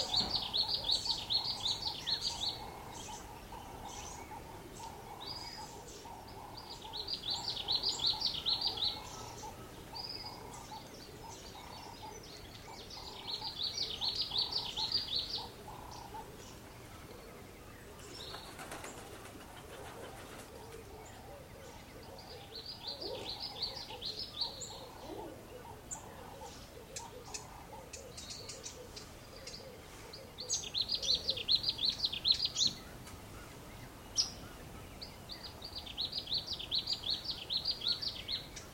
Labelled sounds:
Red-faced Crombec (Sylvietta whytii)
- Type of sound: song
- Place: Rift Valley Resort, Lake Naivasha, Kenya
- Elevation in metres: 2100
- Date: 2014-12-09 07:00